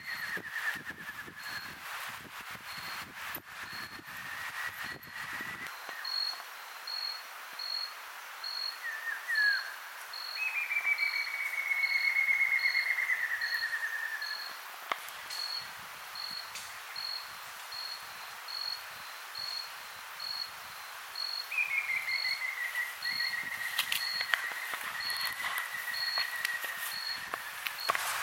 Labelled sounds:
Brown-headed Paradise Kingfisher (Tanysiptera danae)
- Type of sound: song